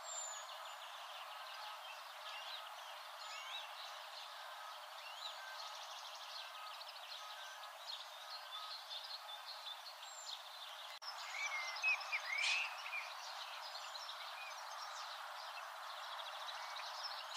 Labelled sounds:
Western Bonelli's Warbler (Phylloscopus bonelli)